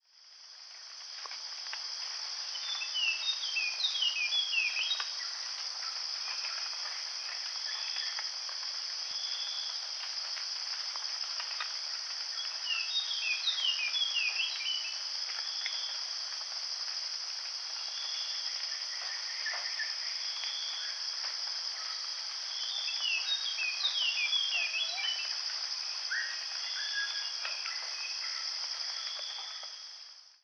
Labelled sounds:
Yellow-ringed White-eye (Heleia wallacei)
- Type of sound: song
- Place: Km 70, Lewa-Waikabubak Hwy, Sumba, Indonesia
- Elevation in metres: 500
- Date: 2016-04-21 08:00